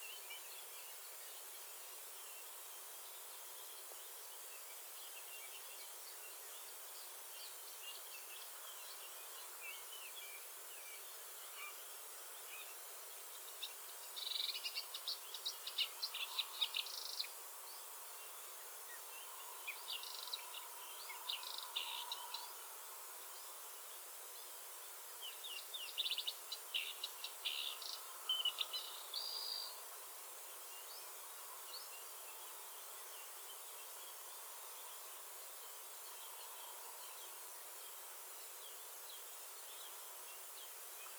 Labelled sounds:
Marsh Warbler (Acrocephalus palustris)